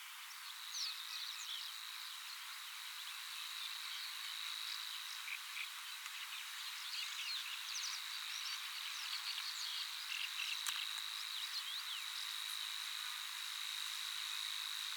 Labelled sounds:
Savi's Warbler (Locustella luscinioides)
- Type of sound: song
- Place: Gmina Tolkmicko (near Połoniny), elbląski, warmińsko-mazurskie, Poland
- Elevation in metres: 30
- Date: 2019-06-07 10:00